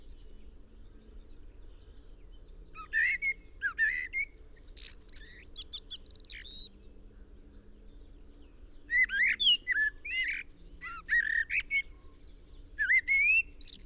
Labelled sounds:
Common Blackbird (Turdus merula)
- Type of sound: song
- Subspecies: merula
- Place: Ryedale District, (near Helperthorpe), North Yorkshire, England, United Kingdom
- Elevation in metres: 80
- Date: 2019-04-02 07:02